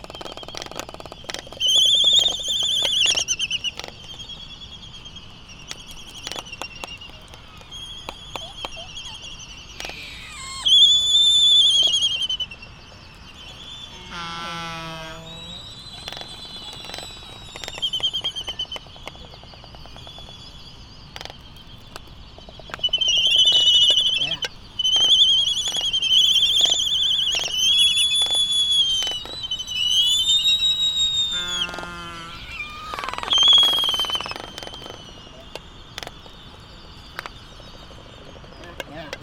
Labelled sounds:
Laysan Albatross (Phoebastria immutabilis)